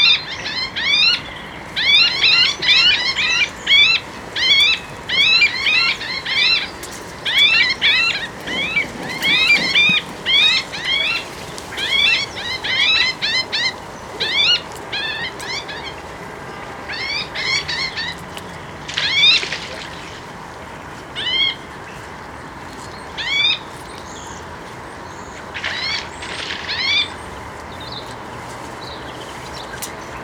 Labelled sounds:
Water Rail (Rallus aquaticus)
- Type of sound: call